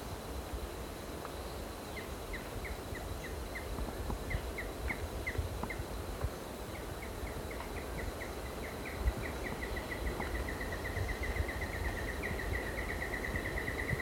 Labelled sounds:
Tyrannine Woodcreeper (Dendrocincla tyrannina)
- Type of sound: song